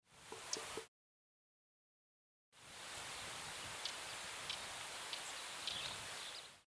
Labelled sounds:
Dusky Warbler (Phylloscopus fuscatus)
- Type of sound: call
- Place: Lampedusa e Linosa, Provincia di Agrigento, Italy
- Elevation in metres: 10
- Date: 2017-11-05 17:00